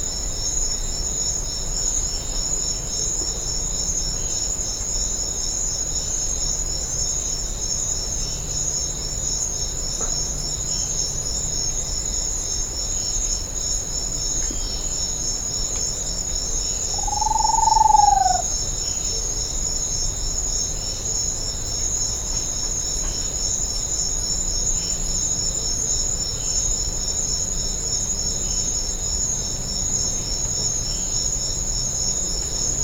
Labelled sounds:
Choco Screech Owl (Megascops centralis)
- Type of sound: song